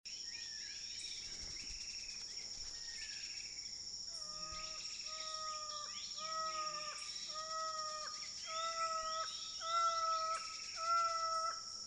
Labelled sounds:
Slaty-backed Forest Falcon (Micrastur mirandollei)
- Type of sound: call
- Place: Los Amigos research station, Peru
- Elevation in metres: 300
- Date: 2007-03-26 07:14